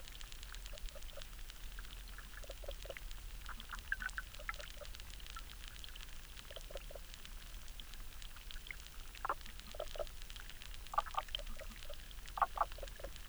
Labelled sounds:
Common Spadefoot (Pelobates fuscus)
- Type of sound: advertisement call